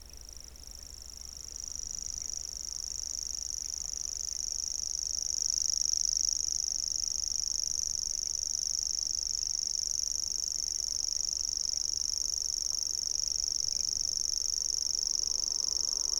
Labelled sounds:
Common Grasshopper Warbler (Locustella naevia)
- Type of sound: song